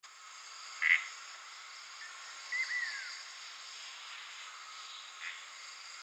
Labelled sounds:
Malaysian Eared Nightjar (Lyncornis temminckii)
- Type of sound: call
- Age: adult
- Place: Bumbun Cegar Anjing, Taman Negara, Jerantut, Pahang, Malaysia
- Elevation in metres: 90
- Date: 2005-02-28 19:38
- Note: first call of Lyncornis temminckii this night. With frog near the treehouse